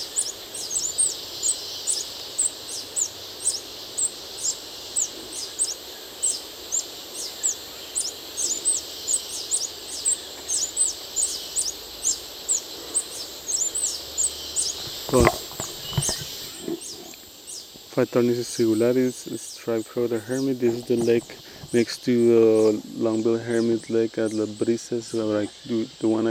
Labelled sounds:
Stripe-throated Hermit (Phaethornis striigularis)
- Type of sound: song